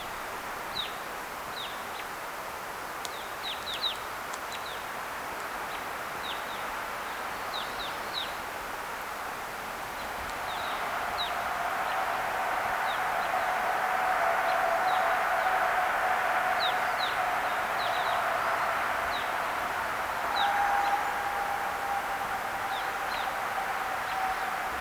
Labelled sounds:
Evening Grosbeak (Hesperiphona vespertina)
- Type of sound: call
- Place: Walton Ranger Station, Essex, Flathead County, Montana, United States
- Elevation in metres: 1100
- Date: 2017-05-13 12:53